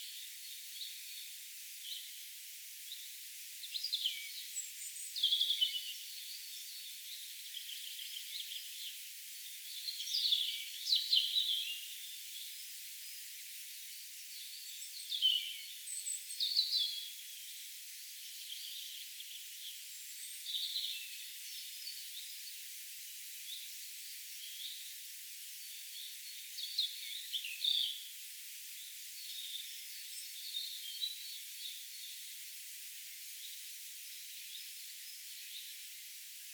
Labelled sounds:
European Robin (Erithacus rubecula)
- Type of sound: song